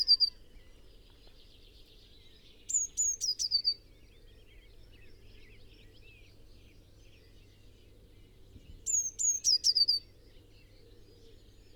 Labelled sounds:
Eurasian Blue Tit (Cyanistes caeruleus)
- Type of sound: call, song
- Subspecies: obscurus
- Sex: male
- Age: adult
- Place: Ryedale District (near Helperthorpe), North Yorkshire, England, United Kingdom
- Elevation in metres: 80
- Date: 2020-05-17 05:52
- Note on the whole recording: Blue tit call ... song ... dpa 4060s in parabolic to MixPre3 ... not edited ... background noise ... why don't they explode ..?